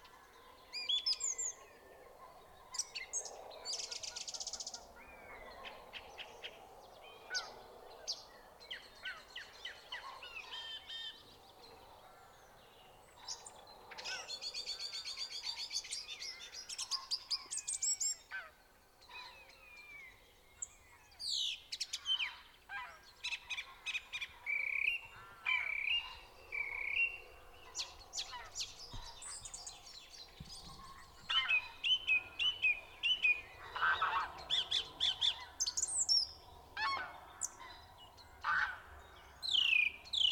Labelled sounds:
Song Thrush (Turdus philomelos)